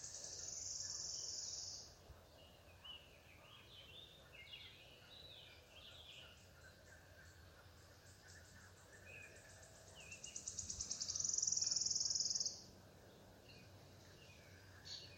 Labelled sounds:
Wood Warbler (Phylloscopus sibilatrix)
- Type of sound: song